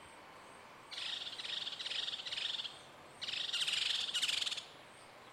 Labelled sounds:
Woodland Kingfisher (Halcyon senegalensis)
- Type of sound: call, flight call
- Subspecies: fuscopileus
- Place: Irobo, Région des lagunes, Ivory Coast
- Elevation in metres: 60
- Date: 2017-05-01 10:00